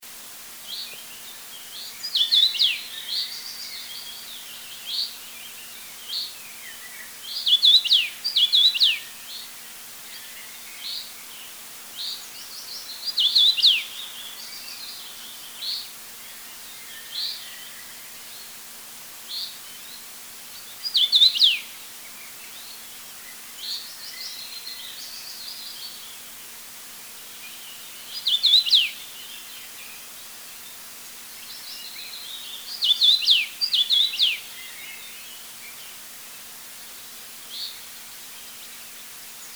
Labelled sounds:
Common Rosefinch (Carpodacus erythrinus)
- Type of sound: song
- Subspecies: erythrinus
- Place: Hallands Väderö, Sweden
- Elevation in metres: 10
- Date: 2016-05-16 18:15
- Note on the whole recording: A red male